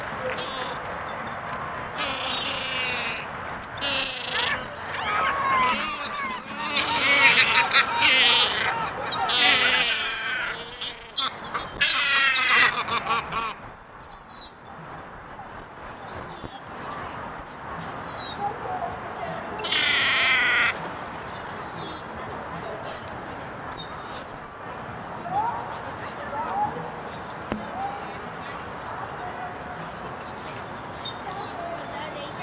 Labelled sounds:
Caspian Gull (Larus cachinnans)
- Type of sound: call
- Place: București, Municipiul București, Municipiul București, Romania
- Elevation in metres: 80
- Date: 2019-02-02 13:00
- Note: Calls and long call of several squabbling 2CY birds at Herastrau Lake Bucharest